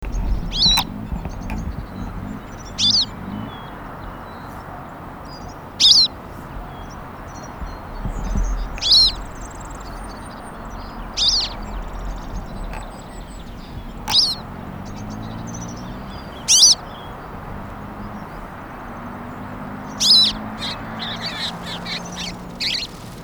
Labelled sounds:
Rock Sparrow (Petronia petronia)
- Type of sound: call
- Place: Borgo, Haute-Corse, Corsica, France
- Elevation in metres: 0
- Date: 2001-03-23 10:00